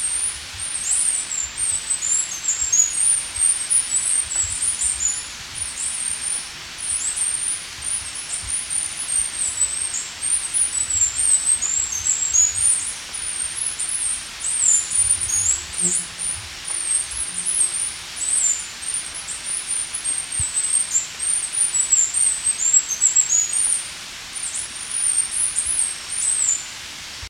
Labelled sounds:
Olive Finch (Arremon castaneiceps)
- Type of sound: song